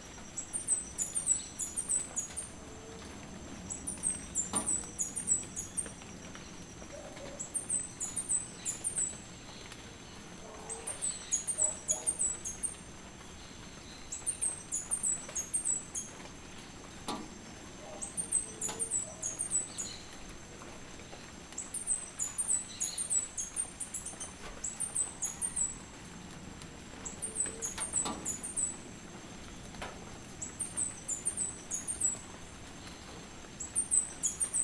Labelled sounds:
Orange-billed Sparrow (Arremon aurantiirostris)
- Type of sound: song